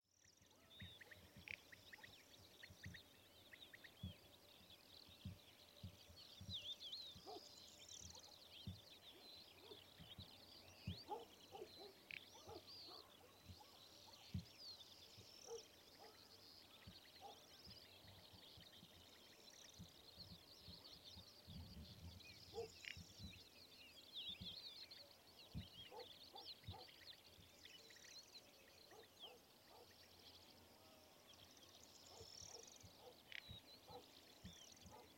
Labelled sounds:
Little Bustard (Tetrax tetrax)
- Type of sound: call
- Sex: male
- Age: adult
- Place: Seda (near Alter do Chão), Alter do Chão, Portalegre, Portugal
- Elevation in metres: 220
- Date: 2021-04-17 07:00